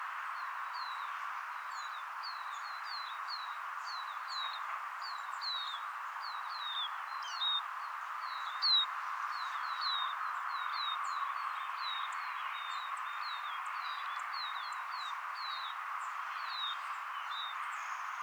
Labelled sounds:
Eurasian Siskin (Spinus spinus)
- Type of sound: flight call
- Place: Arrondissement de Caen (near Feuguerolles-Bully), Calvados, Normandy, France
- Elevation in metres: 50
- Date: 2023-10-18 08:38